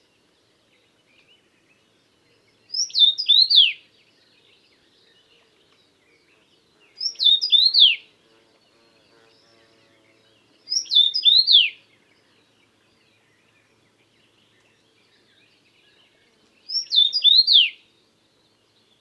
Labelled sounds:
Common Rosefinch (Carpodacus erythrinus)
- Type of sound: song